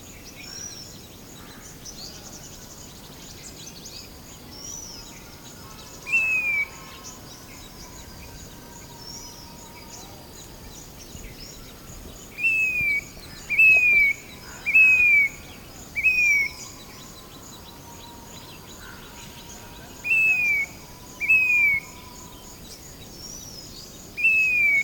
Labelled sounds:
Grey-bellied Cuckoo (Cacomantis passerinus)